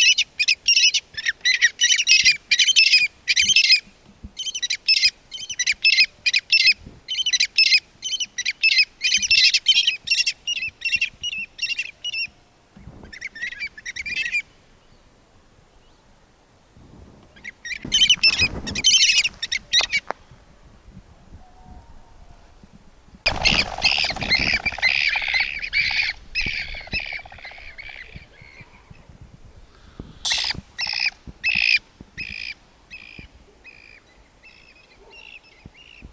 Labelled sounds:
Orange River Francolin (Scleroptila gutturalis)
- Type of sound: call